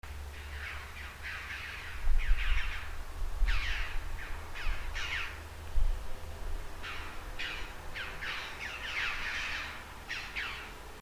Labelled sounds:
Red-billed Chough (Pyrrhocorax pyrrhocorax)
- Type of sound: flight call
- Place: Puerto de las Palomas, sierra de Grazalema, Cádiz, Andalucía, Spain
- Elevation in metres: 1200
- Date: 2017-10-10
- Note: Gran bandada en vuelo